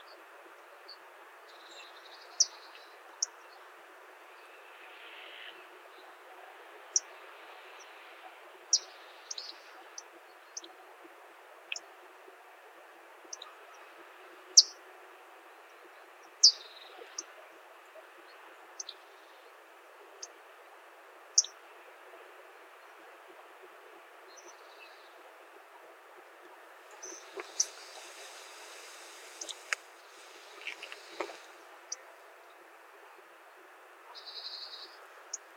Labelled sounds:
Yellowhammer (Emberiza citrinella)